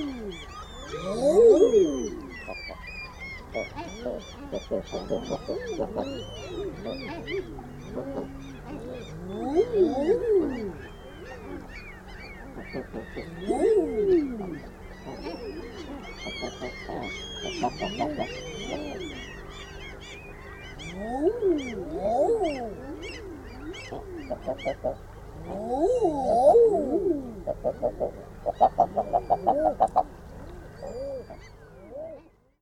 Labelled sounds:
Common Eider (Somateria mollissima)